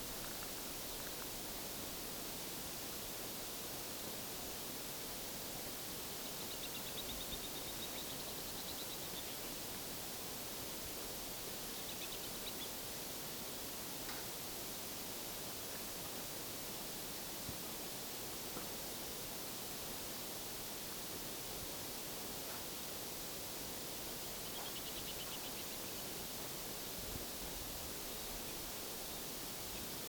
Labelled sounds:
White-throated Swift (Aeronautes saxatalis)
- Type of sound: call
- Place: Bear Canyon, Pryor Mountains, Carbon County, Montana, United States
- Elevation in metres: 1600
- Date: 2017-05-19 18:37